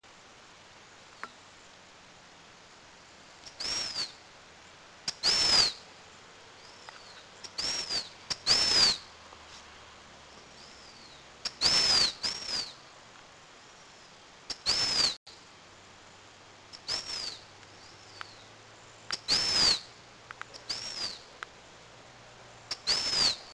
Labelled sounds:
White-tailed Nightjar (Hydropsalis cayennensis)
- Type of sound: call
- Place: Cerro El Morro, Lecheria - Edo. Anzoategui, Venezuela
- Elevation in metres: 100
- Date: 2012-06-07
- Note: 2 birds calling (one only 8 meters away)